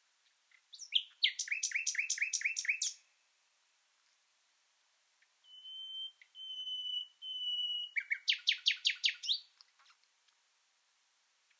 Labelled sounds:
Common Nightingale (Luscinia megarhynchos)
- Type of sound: song